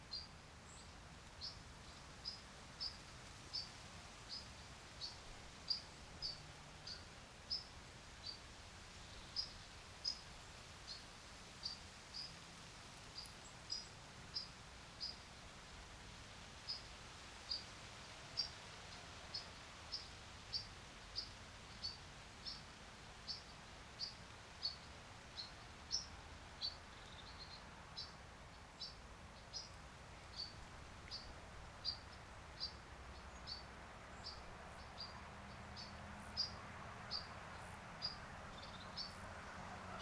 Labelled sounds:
European Pied Flycatcher (Ficedula hypoleuca)
- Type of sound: call
- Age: adult
- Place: Arrondissement de Privas (near La Voulte-sur-Rhône), Ardèche, Auvergne-Rhône-Alpes, France
- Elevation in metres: 90
- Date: 2022-08-30 15:00